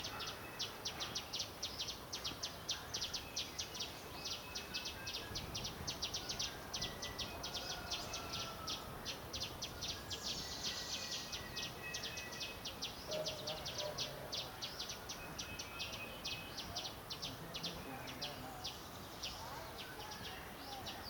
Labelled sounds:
Northern Double-collared Sunbird (Cinnyris reichenowi)
- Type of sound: call, song
- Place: Miotoni Road, Nairobi, Nairobi County, Kenya
- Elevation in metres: 1900
- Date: 2018-04-08 10:30